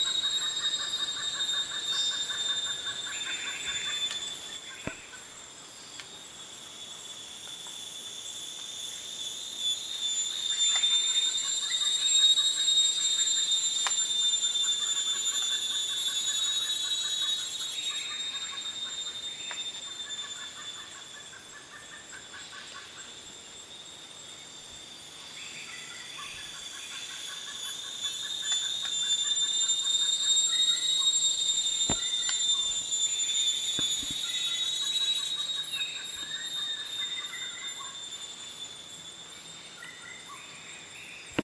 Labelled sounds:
Barred Eagle-Owl (Bubo sumatranus)